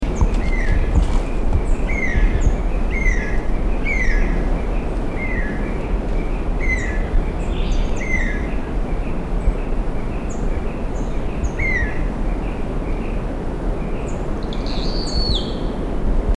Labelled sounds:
Subtropical Cacique (Cacicus uropygialis)
- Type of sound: call
- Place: Yanayacu, Cosanga, Ecuador
- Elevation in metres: 2100
- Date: 2005-02-28